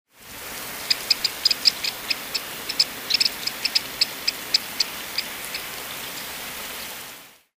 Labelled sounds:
Red-necked Phalarope (Phalaropus lobatus)
- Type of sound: flight call
- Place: Dairymart Ponds, San Diego County, California, United States
- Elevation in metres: 10
- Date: 2019-09-09 11:20